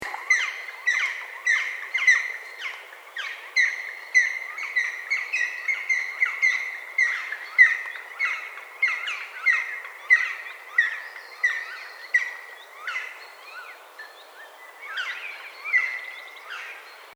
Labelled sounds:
Black Woodpecker (Dryocopus martius)
- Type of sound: call
- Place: Naturpark Stromberg-Heuchelberg, Baden-Württemberg, Germany
- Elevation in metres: 380
- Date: 2014-03-29
- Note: Two birds calling, distance in between about 50 metres. RECORDING: One bird approaches the other, then both are on same tree trunk. Calling stops. Late afternoon